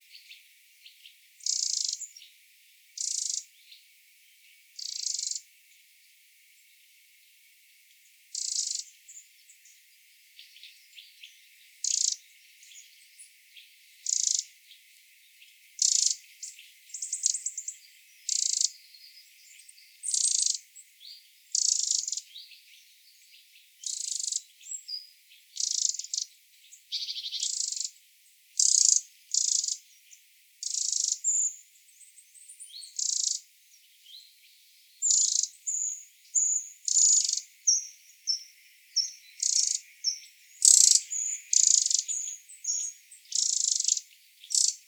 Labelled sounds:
Eurasian Wren (Troglodytes troglodytes)
- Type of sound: alarm call
- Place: Augsburg, Lech km 47, 0--km 50, 4, Germany
- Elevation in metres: 500
- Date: 2013-08-24 08:00